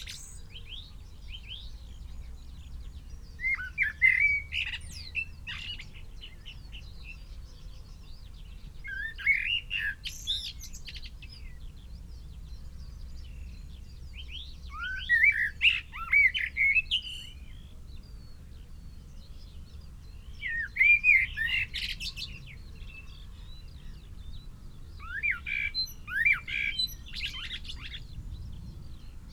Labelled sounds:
Common Blackbird (Turdus merula)